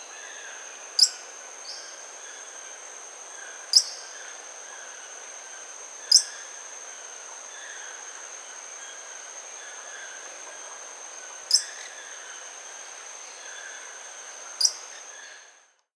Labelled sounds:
Black-capped Pygmy Tyrant (Myiornis atricapillus)
- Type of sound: call
- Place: Achiote, Colón, Panama
- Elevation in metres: 10
- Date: 2019-02-11 09:30